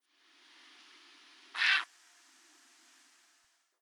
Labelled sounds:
Purple Heron (Ardea purpurea)
- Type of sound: flight call
- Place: Vijfhoek Diemen, Netherlands
- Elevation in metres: 0
- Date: 2020-07-22 19:00
- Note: filtered around the call